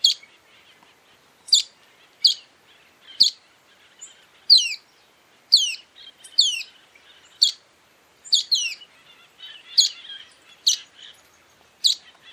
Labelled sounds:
Sooty-fronted Spinetail (Synallaxis frontalis)